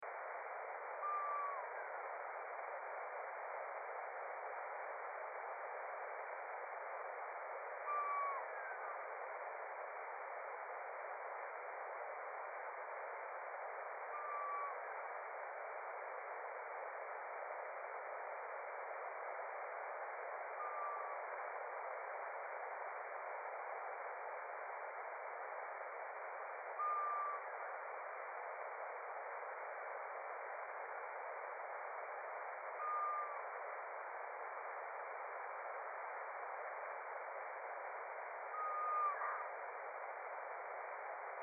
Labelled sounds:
Sandy Scops Owl (Otus icterorhynchus)
- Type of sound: song
- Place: Big Babanki, Bamenda, Northwest, Cameroon
- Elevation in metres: 2221
- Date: 2012-12-03 05:30